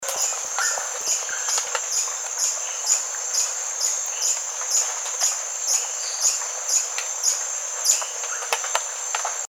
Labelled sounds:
White-bearded Hermit (Phaethornis hispidus)
- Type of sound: song
- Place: Sacha Lodge, Sucumbios, Ecuador
- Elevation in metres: 250
- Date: 2009-07-06 07:35